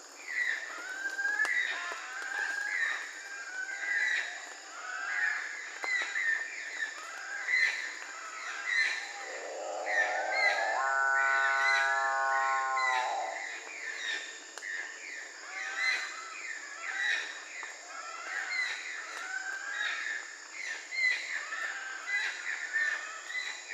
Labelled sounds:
Capuchinbird (Perissocephalus tricolor)
- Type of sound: song